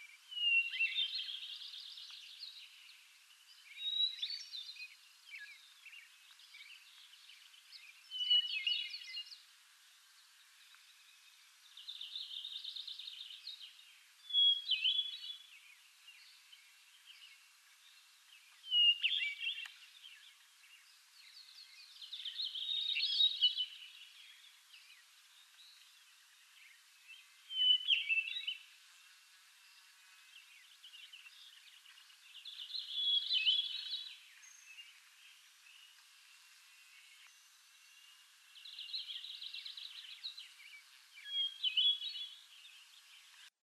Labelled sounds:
Hermit Thrush (Catharus guttatus)
- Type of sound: song